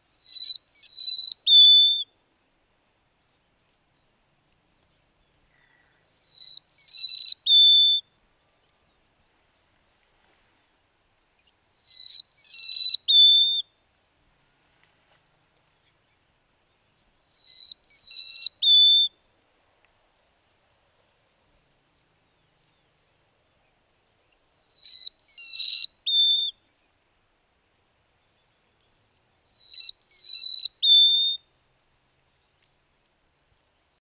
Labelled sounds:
Buff-breasted Mountain Tanager (Dubusia taeniata)
- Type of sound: song